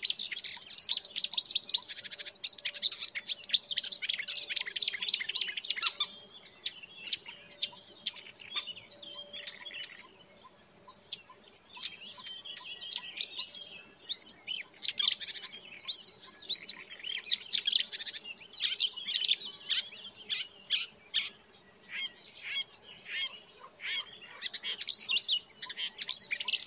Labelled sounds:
Marsh Warbler (Acrocephalus palustris)